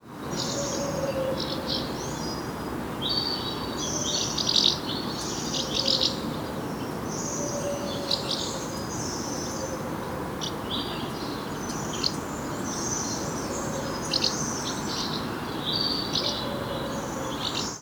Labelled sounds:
Common House Martin (Delichon urbicum)
- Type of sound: flight call
- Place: Urbanização Mato Santo Espírito, Tavira, Faro, Portugal
- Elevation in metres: 30
- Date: 2021-02-27 09:09